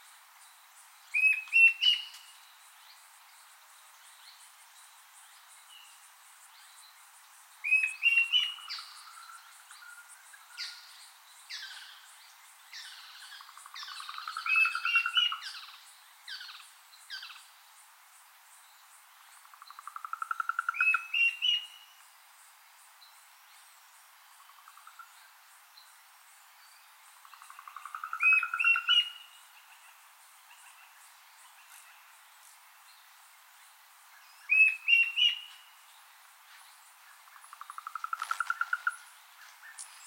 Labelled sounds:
Brown-banded Antpitta (Grallaria milleri)
- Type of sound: song